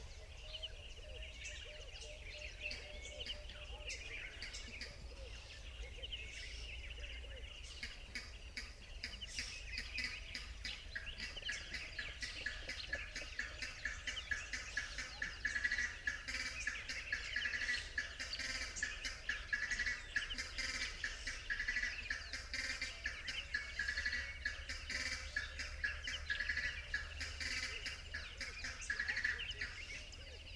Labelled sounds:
Crested Guineafowl (Guttera pucherani)
- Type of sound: call
- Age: adult
- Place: Tembe Elephant Park, South Africa
- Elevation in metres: 60
- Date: 2022-09-10 06:30
- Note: Small flock on guineafowl calling in the campgrounds, Habitat type closed woodland